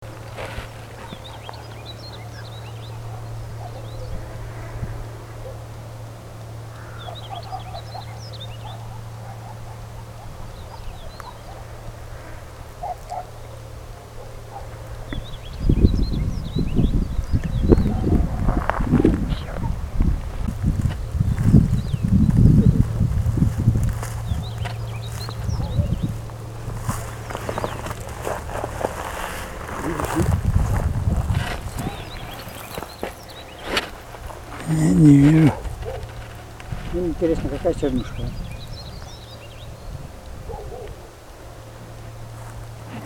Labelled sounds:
Rustic Bunting (Emberiza rustica)
- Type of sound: song
- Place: Khonuu, Momskiy Natsional'nyy Ulus, Respublika Sakha (Yakutiya), Russian Federation
- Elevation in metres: 190
- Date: 2021-06-03 16:30